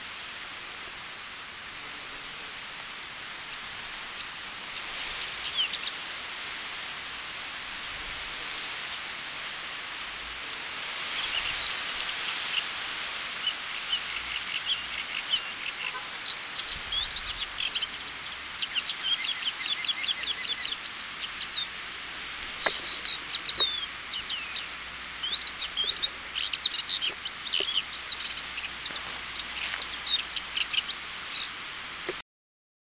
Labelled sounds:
Paddyfield Warbler (Acrocephalus agricola)
- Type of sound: song